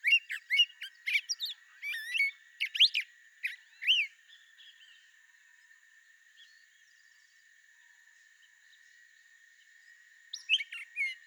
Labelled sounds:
Curve-billed Thrasher (Toxostoma curvirostre)
- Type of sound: song